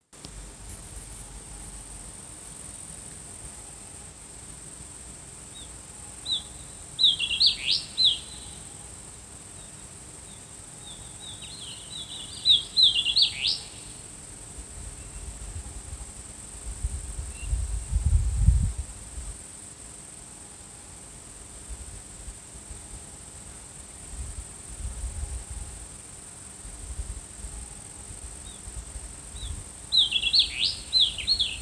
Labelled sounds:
Pied Bush Chat (Saxicola caprata)
- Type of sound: song
- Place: Kadapa, Andhra Pradesh, India
- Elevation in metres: 160
- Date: 2019-05-31 19:00
- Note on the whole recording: Two males were on on a territorial duet from different parts of the play ground